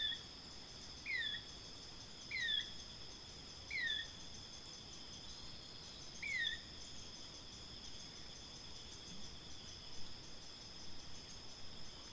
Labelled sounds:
Magdalena Tapaculo (Scytalopus rodriguezi)
- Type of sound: song